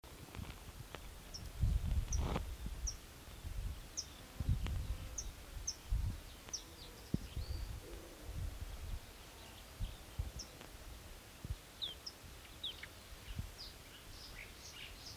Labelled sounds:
Marsh Warbler (Acrocephalus palustris)
- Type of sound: song
- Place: Strängnäs Municipality, Södermanlands län, Sweden
- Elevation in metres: 10
- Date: 2020-06-14 00:00